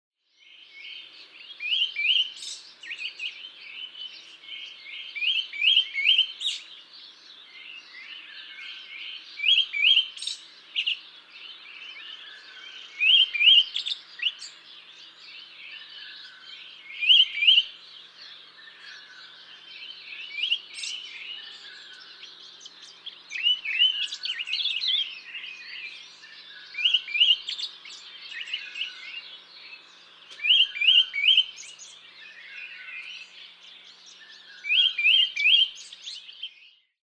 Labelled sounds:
Olive Thrush (Turdus olivaceus)
- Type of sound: song
- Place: Swellendam area, Western Cape, South Africa
- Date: 2017-09-27 06:00